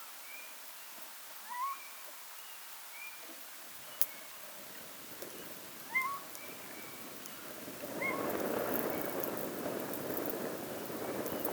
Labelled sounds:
Little Owl (Athene noctua)